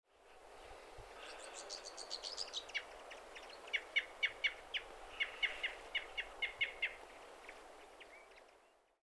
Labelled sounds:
Red Crossbill (Loxia curvirostra)
- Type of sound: call, excitement call
- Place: Gmina Lipowiec Kościelny, Mława County, Masovian Voivodeship, Poland
- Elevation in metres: 160
- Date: 2014-01-16 09:00